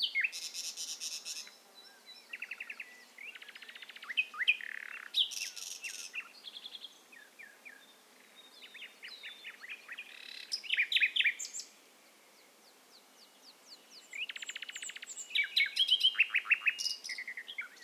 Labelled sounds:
Common Nightingale (Luscinia megarhynchos)
- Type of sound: song